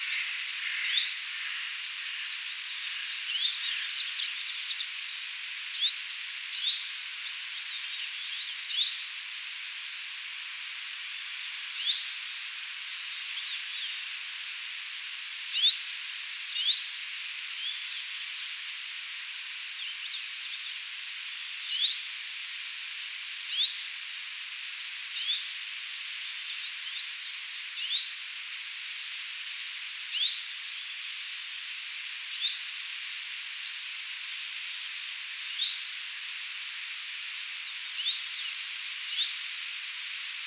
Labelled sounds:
Common Rosefinch (Carpodacus erythrinus)
- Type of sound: call
- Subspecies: grebnitskii
- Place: Baikal Ringing Station, Tankhoy, Irkutsk, Russian Federation
- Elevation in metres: 440
- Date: 2018-05-25 05:11